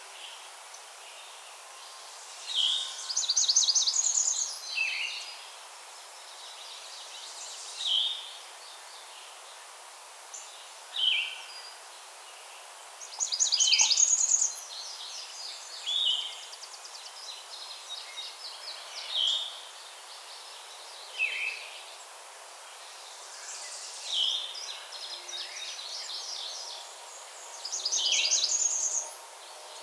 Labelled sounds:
Blackburnian Warbler (Setophaga fusca)
- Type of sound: song